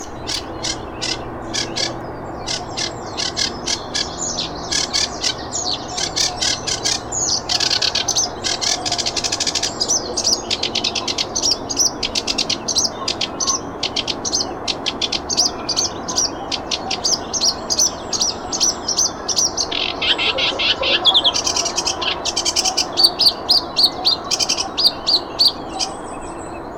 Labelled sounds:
Sedge Warbler (Acrocephalus schoenobaenus)
- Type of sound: song
- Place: Norwich, Norfolk, England, United Kingdom
- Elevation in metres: 10
- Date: 2017-04-08 07:00